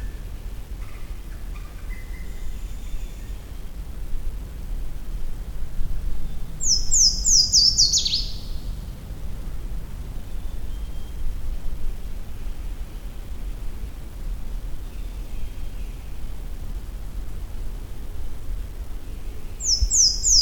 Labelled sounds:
Louisiana Waterthrush (Parkesia motacilla)
- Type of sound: song